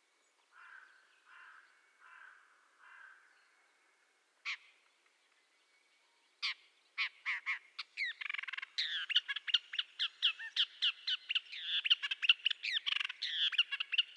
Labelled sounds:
Thick-billed Warbler (Arundinax aedon)
- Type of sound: song